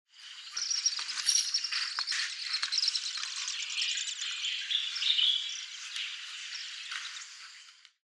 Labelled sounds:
African Palm Swift (Cypsiurus parvus)
- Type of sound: call
- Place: Kunkilling Forest Reserve, Fulladu West, Central River, Gambia
- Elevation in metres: 10
- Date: 2018-06-23 06:30